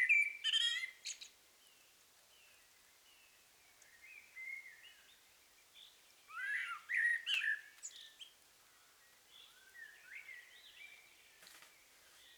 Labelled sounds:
Common Blackbird (Turdus merula)
- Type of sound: song